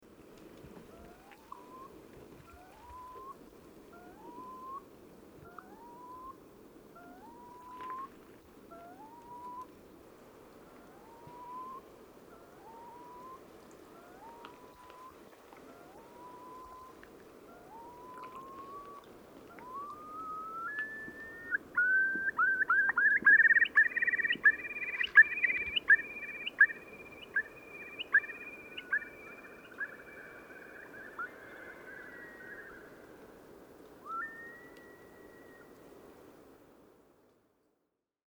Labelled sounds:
Eurasian Curlew (Numenius arquata)
- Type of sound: call, song
- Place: Stange, Hedmark, Norway
- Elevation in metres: 150
- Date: 2019-05-03 16:35